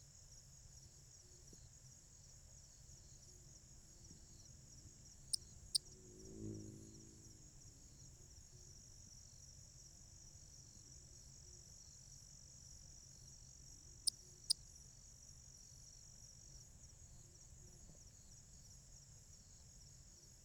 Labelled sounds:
White-winged Nightjar (Eleothreptus candicans)